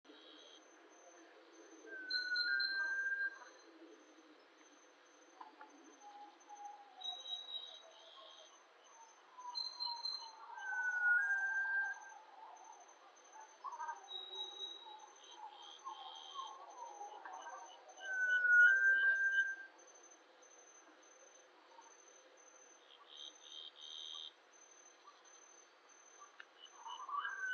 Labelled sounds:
Sunbittern (Eurypyga helias)
- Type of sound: song
- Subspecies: helias
- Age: adult
- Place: Chalalán Lodge, Parque Nacional Madidi, La Paz, Bolivia
- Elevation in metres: 360
- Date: 2023-11-02 05:22
- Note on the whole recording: not seen; interval shortened at 2:45, 2:59; better after 1:10, best after 2:03